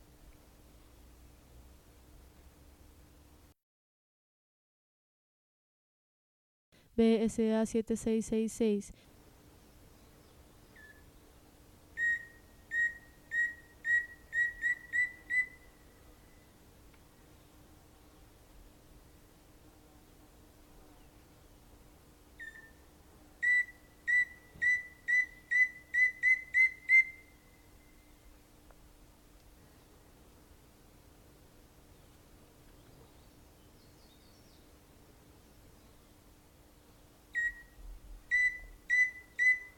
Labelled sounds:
Chestnut-naped Antpitta (Grallaria nuchalis)